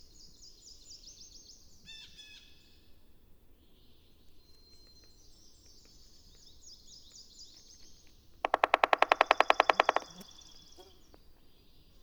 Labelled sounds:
American Three-toed Woodpecker (Picoides dorsalis)
- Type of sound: drumming